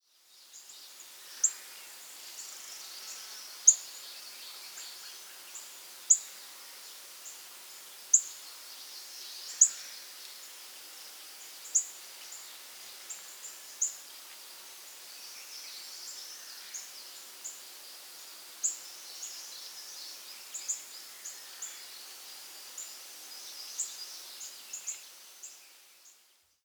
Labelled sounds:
Ashy-throated Warbler (Phylloscopus maculipennis)
- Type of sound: call
- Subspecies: maculipennis
- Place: Doi Inthanon National Park, Summit, Thailand
- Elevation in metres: 2500
- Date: 2021-03-27 07:42